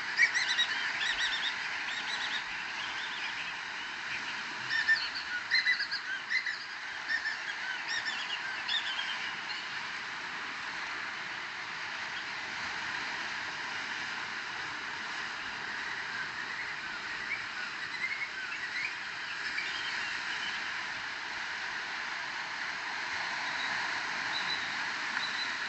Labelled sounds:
Barolo Shearwater (Puffinus baroli)